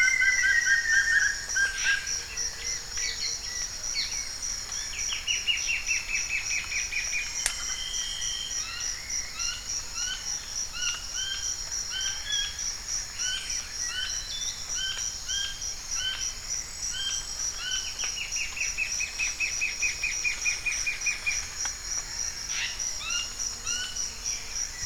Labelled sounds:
White-flanked Antwren (Myrmotherula axillaris)